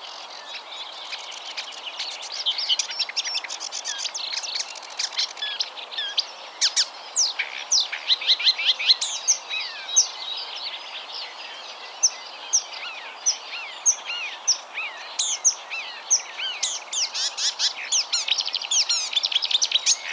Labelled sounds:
Marsh Warbler (Acrocephalus palustris)
- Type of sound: song